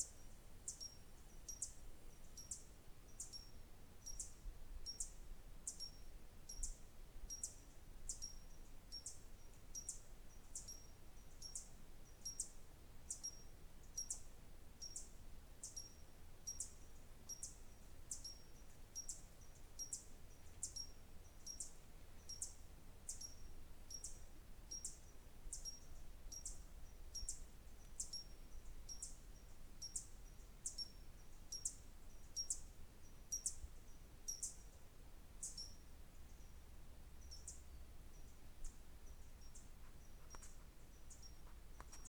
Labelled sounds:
Lesser Violetear (Colibri cyanotus)
- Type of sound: song